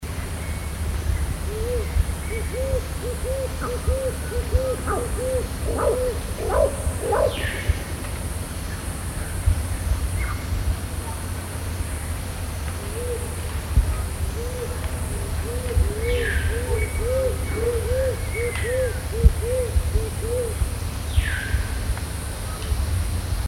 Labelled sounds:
Claret-breasted Fruit Dove (Ptilinopus viridis)
- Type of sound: song
- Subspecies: lewisii
- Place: Mt Austen, Guadalcanal, Solomon Islands
- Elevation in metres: 360
- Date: 2006-11-19 07:45
- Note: Tape ref. A 540, 547